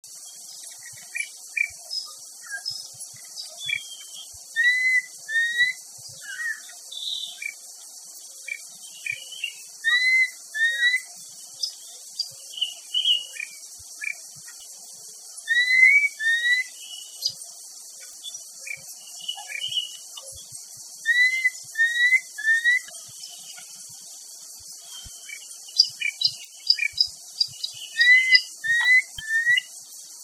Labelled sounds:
Planalto Tyrannulet (Phyllomyias fasciatus)
- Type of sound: song
- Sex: female, male
- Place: Nerópolis, Goiás-Fundação Paulo de Tarso, Brazil
- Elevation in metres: 850
- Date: 2018-02-25 07:09